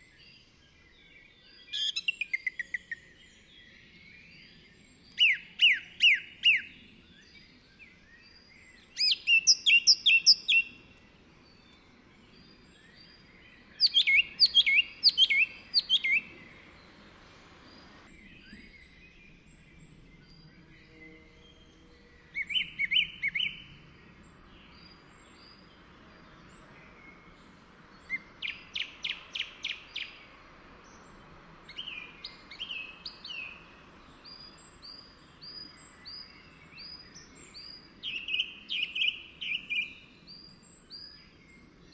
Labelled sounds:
Song Thrush (Turdus philomelos)
- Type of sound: song